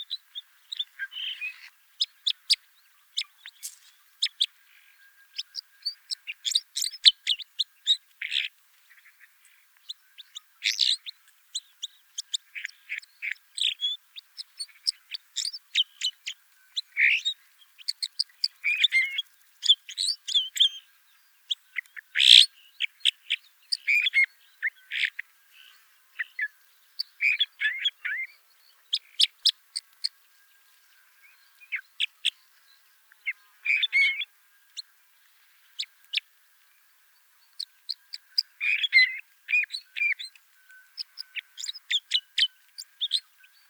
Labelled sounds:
Red Crossbill (Loxia curvirostra)
- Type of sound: subsong